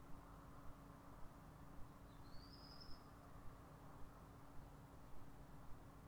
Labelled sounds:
Black Redstart (Phoenicurus ochruros)
- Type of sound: nocturnal flight call
- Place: Hérouville-Saint-Clair, Calvados, Normandie, France
- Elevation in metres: 20
- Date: 2020-04-06 03:30